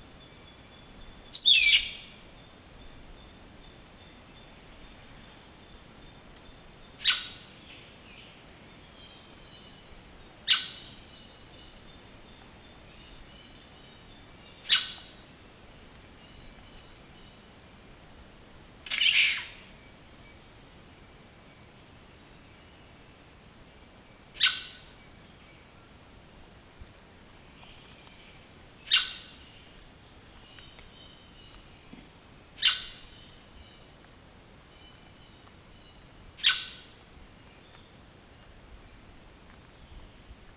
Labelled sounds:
Tooth-billed Bowerbird (Scenopoeetes dentirostris)
- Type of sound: song